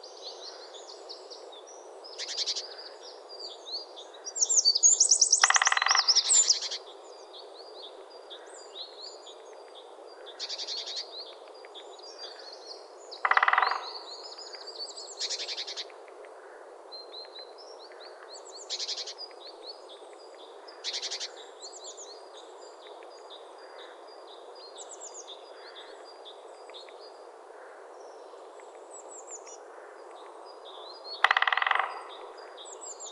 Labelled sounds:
Great Spotted Woodpecker (Dendrocopos major)
- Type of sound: drumming